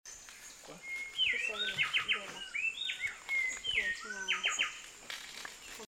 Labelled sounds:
Black-throated Wren (Pheugopedius atrogularis)
- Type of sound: song
- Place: Rio Negro, Ngäbe-Buglé, Panama
- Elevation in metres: 4
- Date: 2011-10-28
- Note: Black-throated Wren has been suggested. If so, would be a range extension. Calling in dense riverbank foliage